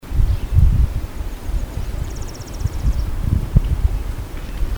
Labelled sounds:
White-tailed Starfrontlet (Coeligena phalerata)
- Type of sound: flight call
- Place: El Dorado Lodge, Santa Marta, Magdalena, Colombia
- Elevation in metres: 1900
- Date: 2013-07-18 06:00
- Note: Macho vocalizando, mientras forrajeaba en los bebederos